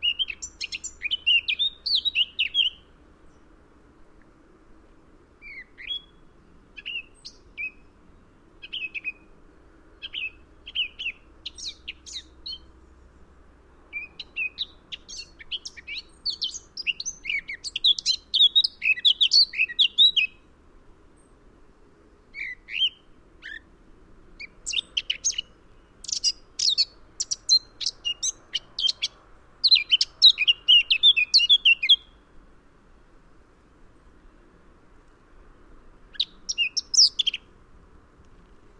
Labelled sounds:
Eurasian Blackcap (Sylvia atricapilla)
- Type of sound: song